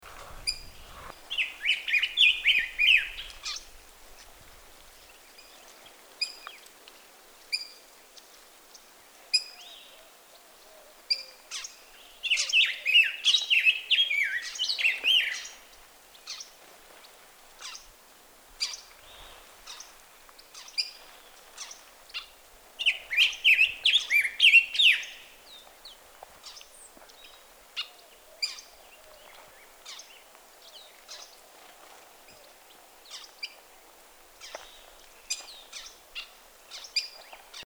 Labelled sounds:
Black-headed Grosbeak (Pheucticus melanocephalus)
- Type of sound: call, song
- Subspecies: melanocephalus
- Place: Oaxaca, Teotitlan de Valle, Mexico
- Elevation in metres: 1800
- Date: 2015-03-30 08:42
- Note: Same bird as XC274867